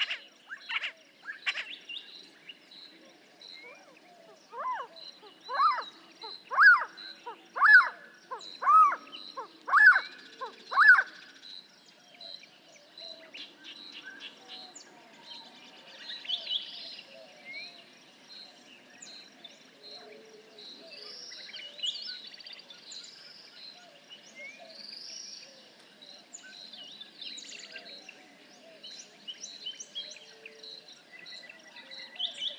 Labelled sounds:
Elegant Quail (Callipepla douglasii)